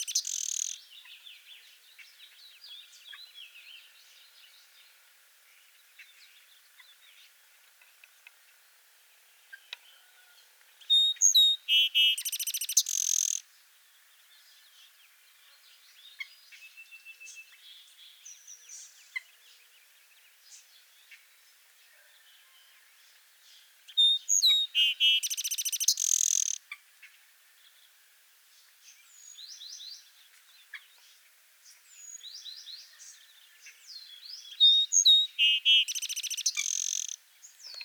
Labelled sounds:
Song Sparrow (Melospiza melodia)
- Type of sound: song